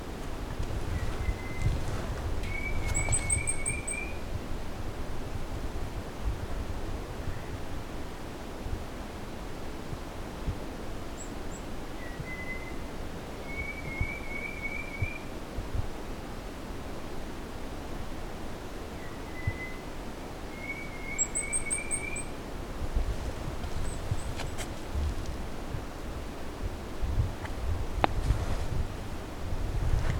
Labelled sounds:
Red-banded Fruiteater (Pipreola whitelyi)
- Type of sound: call
- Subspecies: whitelyi
- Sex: male
- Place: Acampamento base do Monte Roraima, Venezuela
- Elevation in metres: 1900
- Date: 2017-02-04 07:00